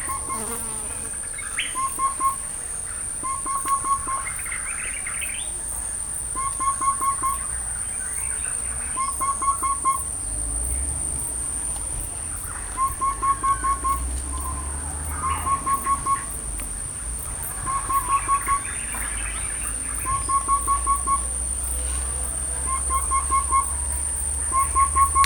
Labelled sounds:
White-spotted Flufftail (Sarothrura pulchra)
- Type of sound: song